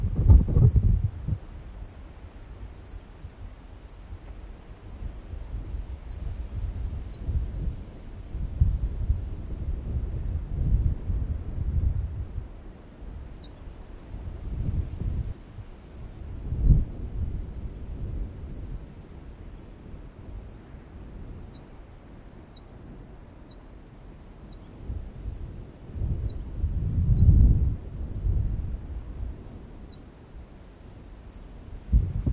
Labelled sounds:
Yellow-browed Warbler (Phylloscopus inornatus)
- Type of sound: call
- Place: Herdlevær, Øygarden, Hordaland, Norway
- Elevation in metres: 10
- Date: 2023-10-02 11:45